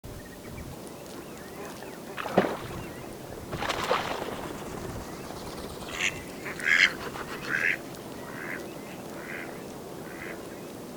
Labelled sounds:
Eastern Spot-billed Duck (Anas zonorhyncha)
- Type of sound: flight call
- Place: Sibirtsevo, Chernigovskiy rayon, Primorskiy kray, Russian Federation
- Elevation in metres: 70
- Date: 2015-04-24 07:30